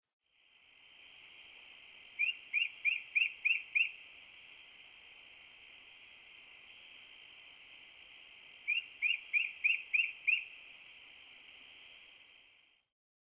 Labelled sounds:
Helmeted Woodpecker (Celeus galeatus)
- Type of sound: call
- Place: Yacutinga Lodge, Andresito, Misiones, Argentina